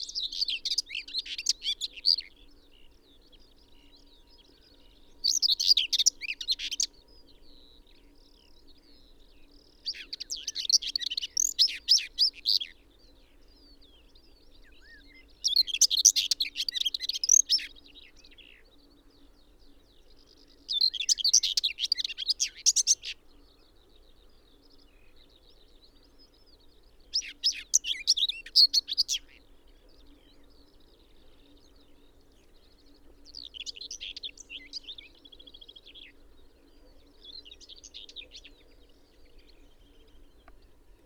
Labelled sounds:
Common Whitethroat (Curruca communis)
- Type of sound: song